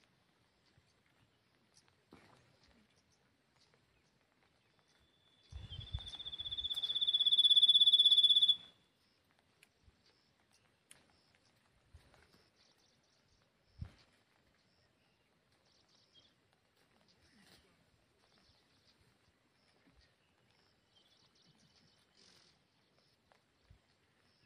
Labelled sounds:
Trilling Cisticola (Cisticola woosnami)
- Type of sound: song